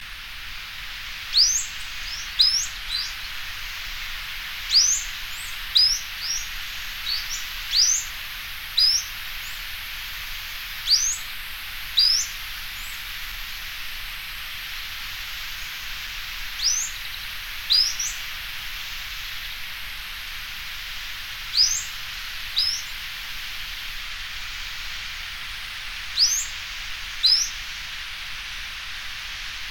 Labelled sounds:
Ochre-cheeked Spinetail (Synallaxis scutata)
- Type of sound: song
- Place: Samaipata 1100 -, Bolivia
- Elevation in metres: 1200
- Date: 1994-12-22 13:00